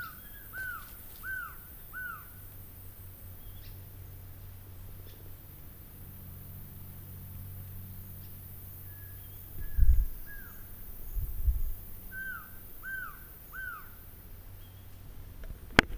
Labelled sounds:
Black-throated Trogon (Trogon rufus)
- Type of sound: song